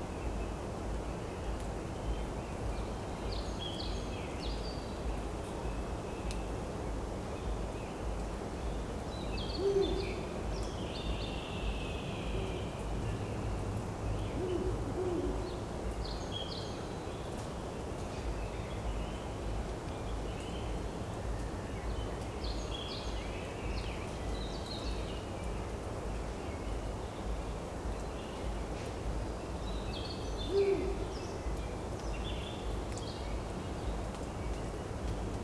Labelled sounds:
Ural Owl (Strix uralensis)